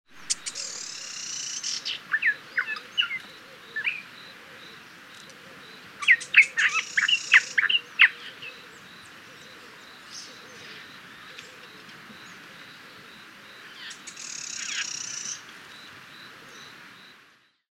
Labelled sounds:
Buff-bellied Warbler (Phyllolais pulchella)
- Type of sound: call
- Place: Simbo resort, Lake Langano, Ethiopia
- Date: 2015-12-08 17:00